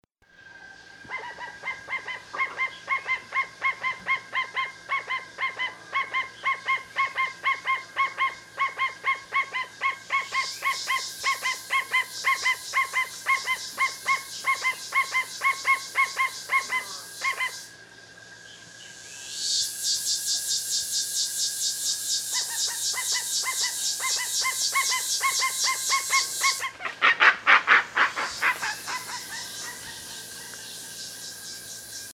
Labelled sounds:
Chestnut-bellied Guan (Penelope ochrogaster)
- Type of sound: call
- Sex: female, male
- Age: adult
- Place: Poconé, Mato Grosso, Brazil
- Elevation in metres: 120
- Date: 2020-11-03 06:30